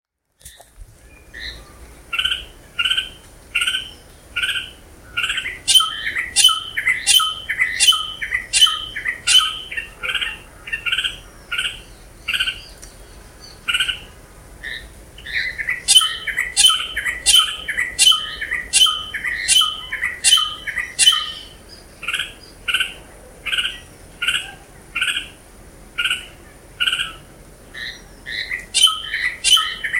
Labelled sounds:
Greater Racket-tailed Drongo (Dicrurus paradiseus)
- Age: adult
- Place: vansda national park, India
- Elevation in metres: 220
- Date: 2021-11-15 16:56
- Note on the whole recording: We observed two birds flying and calling in top of the branches